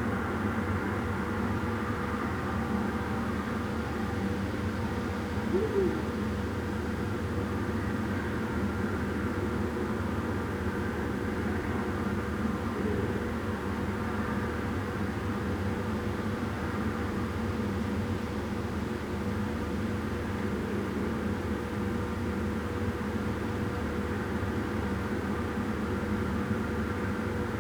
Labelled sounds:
Eurasian Eagle-Owl (Bubo bubo)
- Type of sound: song